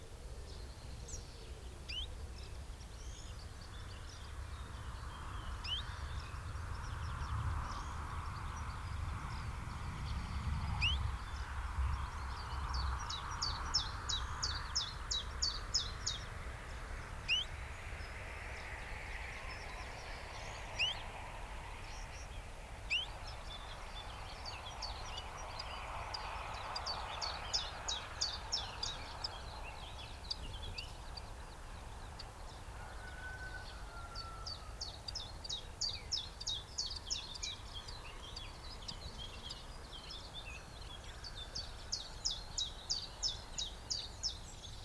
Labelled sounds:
Common Chiffchaff (Phylloscopus collybita)
- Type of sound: call
- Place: Ryedale District (near Helperthorpe), North Yorkshire, England, United Kingdom
- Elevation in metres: 80
- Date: 2016-06-06 04:58
- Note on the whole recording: Chiffchaff calls ... not filtered ... lavalier mics on garden canes T bar ... bird approaching nest ... background noise ... male singing in background ... time edited